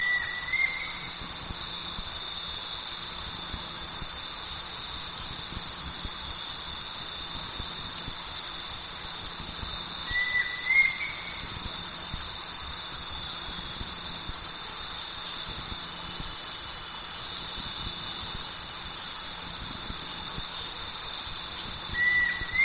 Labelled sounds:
Hook-billed Kingfisher (Melidora macrorrhina)
- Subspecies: jobiensis
- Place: Dabra, Southern Mamberamo basin, Papua, Indonesia
- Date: 2000-09-12 00:50